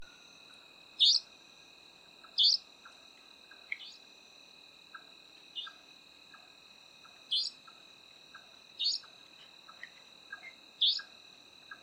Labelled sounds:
Savanna Nightjar (Caprimulgus affinis)
- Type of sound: flight call
- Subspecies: monticolus
- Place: Kalesar, Yamuna Nagar, Haryana, India
- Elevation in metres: 380
- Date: 2019-04-13 19:27